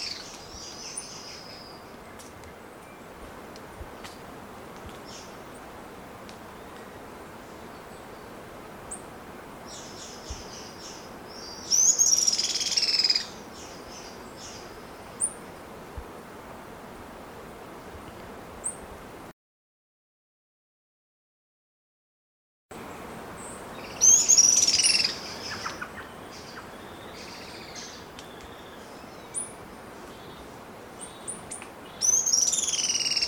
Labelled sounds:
White-banded Tyrannulet (Mecocerculus stictopterus)
- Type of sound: call?